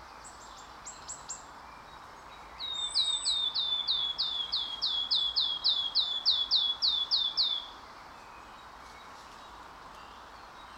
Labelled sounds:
Wood Warbler (Phylloscopus sibilatrix)
- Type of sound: song